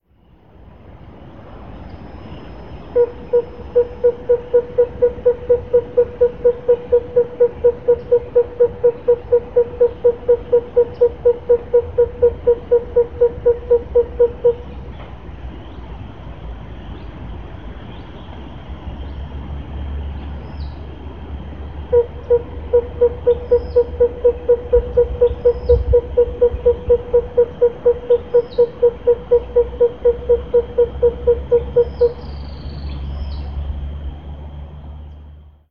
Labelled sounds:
Red-crowned Barbet (Psilopogon rafflesii)
- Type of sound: song
- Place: Kubah National Park, Sarawak, Malaysia
- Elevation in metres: 20
- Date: 2016-08-14 09:30
- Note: Mobile phone recording. Low-pass filter